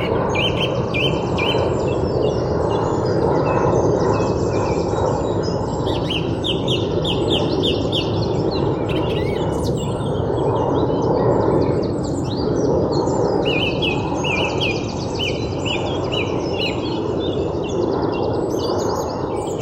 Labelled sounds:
Song Thrush (Turdus philomelos)
- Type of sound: song